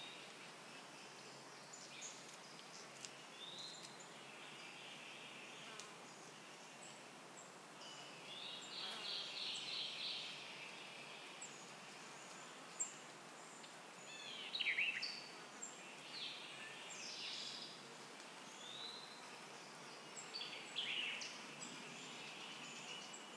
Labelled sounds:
Kentucky Warbler (Geothlypis formosa)
- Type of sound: song